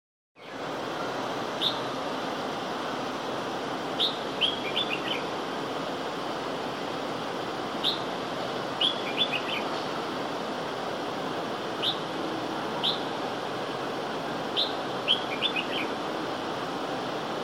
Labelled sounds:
Red-whiskered Bulbul (Pycnonotus jocosus)
- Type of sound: song
- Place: Macau Ferry Terminal (near Hong Kong), Central And Western District, Hong Kong Island, China
- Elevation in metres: 80
- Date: 2016-10-10 15:30